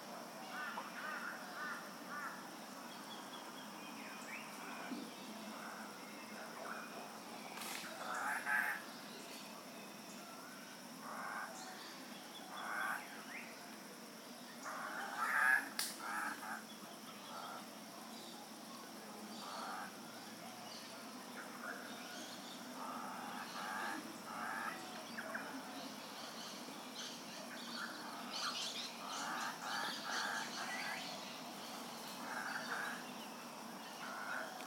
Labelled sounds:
Silver-backed Butcherbird (Cracticus argenteus)